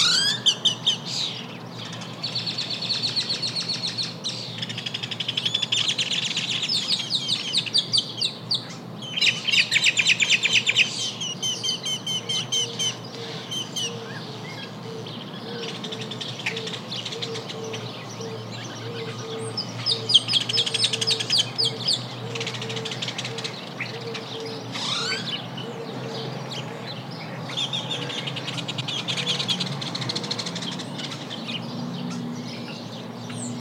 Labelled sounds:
Great-tailed Grackle (Quiscalus mexicanus)
- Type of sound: song